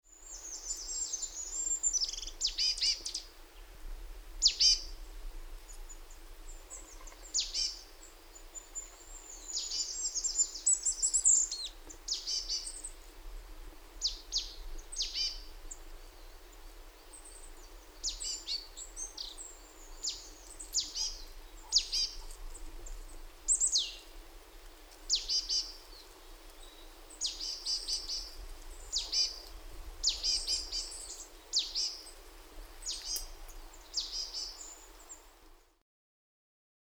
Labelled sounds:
Marsh Tit (Poecile palustris)
- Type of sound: call
- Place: Gmina Lipowiec Kościelny, mławski, mazowieckie, Poland
- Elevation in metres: 170
- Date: 2017-03-10 09:00